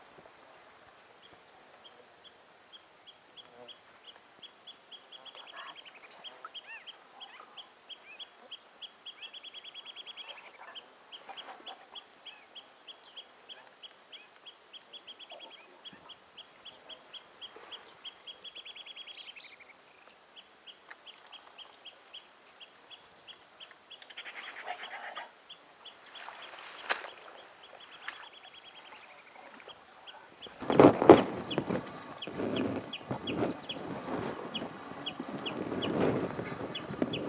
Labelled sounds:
Reed Parrotbill (Calamornis heudei)
- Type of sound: song
- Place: Ikh Tashgay, Dornod, Mongolia
- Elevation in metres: 700
- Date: 2019-07-22 18:30